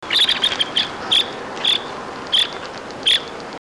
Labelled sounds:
Pectoral Sandpiper (Calidris melanotos)
- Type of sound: call
- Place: Huacarpay lake and wetlands - Cusco, Peru
- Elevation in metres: 3080
- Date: 2007-12-09 09:00